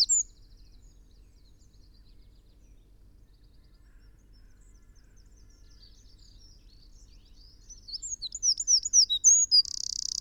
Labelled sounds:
Eurasian Wren (Troglodytes troglodytes)
- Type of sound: song